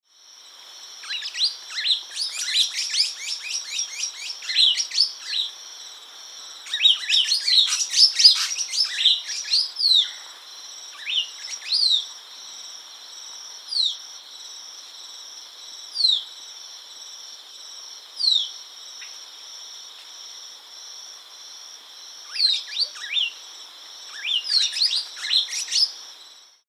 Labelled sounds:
Purple-throated Cuckooshrike (Campephaga quiscalina)
- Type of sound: call, song
- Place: Kasanka National Park, Zambia
- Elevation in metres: 1200
- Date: 2020-05-09